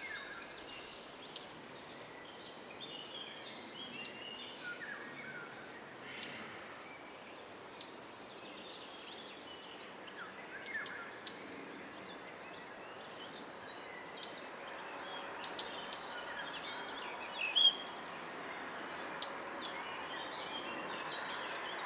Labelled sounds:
Collared Flycatcher (Ficedula albicollis)
- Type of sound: song